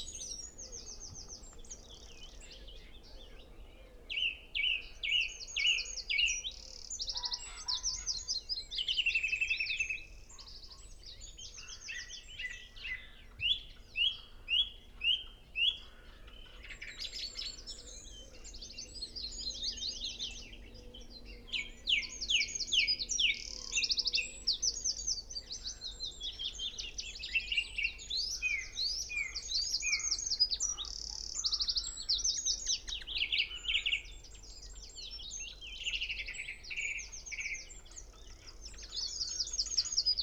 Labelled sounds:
Song Thrush (Turdus philomelos)
- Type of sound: song